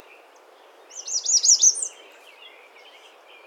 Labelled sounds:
American Redstart (Setophaga ruticilla)
- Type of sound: song
- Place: United States Manomet Bird Observatory, Manomet, Plymouth County, Massachusetts, United States
- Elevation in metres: 20
- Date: 2010-05-20